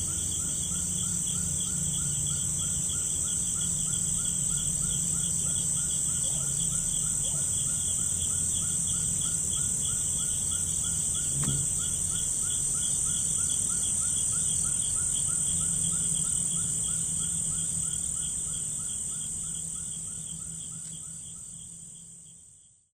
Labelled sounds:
Ferruginous Pygmy Owl (Glaucidium brasilianum)
- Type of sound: song